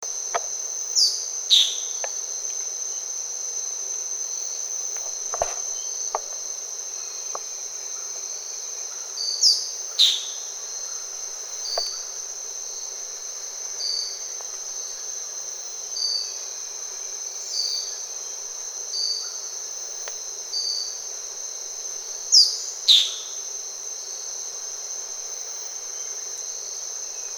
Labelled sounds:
Red-headed Manakin (Ceratopipra rubrocapilla)
- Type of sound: call, song
- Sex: male
- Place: Porto Seguro, Bahia, Brazil
- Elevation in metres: 80
- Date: 2015-09-30 07:00
- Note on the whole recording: FCF01513 - Fonoteca Casa da Floresta